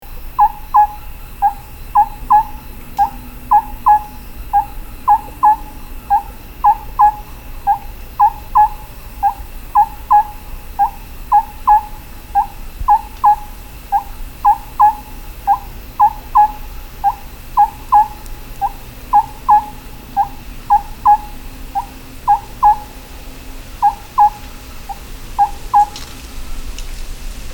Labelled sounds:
Oriental Scops Owl (Otus sunia)
- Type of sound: song
- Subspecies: stictonotus
- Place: Dongzhai - Linsghan Temple Road, China
- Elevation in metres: 300
- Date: 2014-06-17 21:00
- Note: subspecies presumed but unsure if this subspecies actually occurs at this site